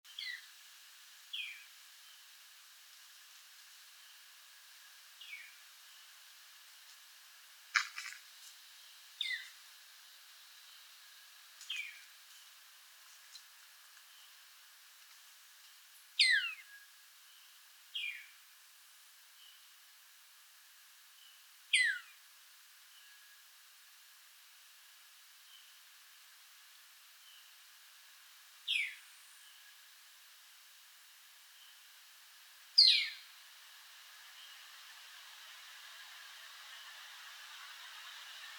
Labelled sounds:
Buff-throated Woodcreeper (Xiphorhynchus guttatus)
- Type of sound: call, song, vesper calling
- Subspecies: guttatoides
- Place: Chalalán Lodge, Parque Nacional Madidi, La Paz, Bolivia
- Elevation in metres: 360
- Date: 2023-11-01 18:18